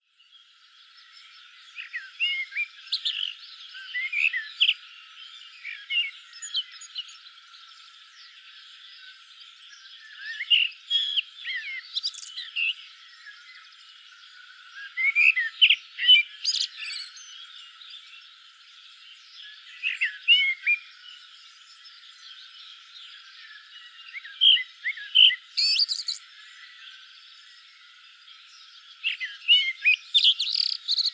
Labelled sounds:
Common Blackbird (Turdus merula)
- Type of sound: song
- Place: Szolnok, Szolnoki, Jasz-Nagykun-Szolnok, Hungary
- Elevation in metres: 80
- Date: 2013-05-07 04:47
- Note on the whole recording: In a rural settlement with many garden shrubs and trees